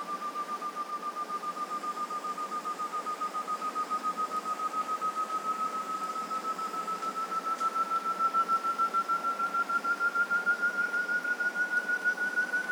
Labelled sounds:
Cryptic Antthrush (Chamaeza meruloides)
- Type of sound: song